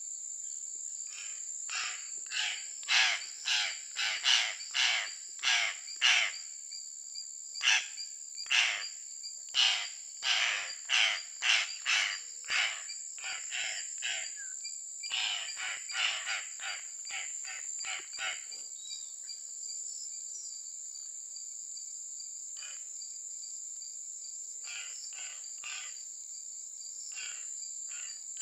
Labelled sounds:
Purplish Jay (Cyanocorax cyanomelas)
- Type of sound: call